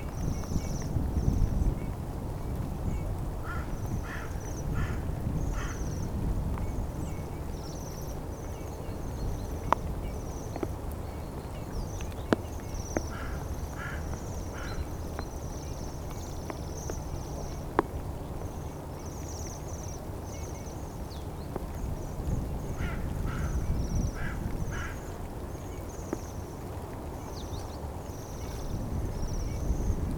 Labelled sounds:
Bohemian Waxwing (Bombycilla garrulus)
- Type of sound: call